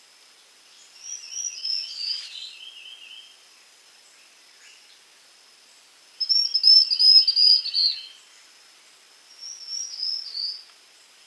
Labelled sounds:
Squamate Antbird (Myrmoderus squamosus)
- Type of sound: song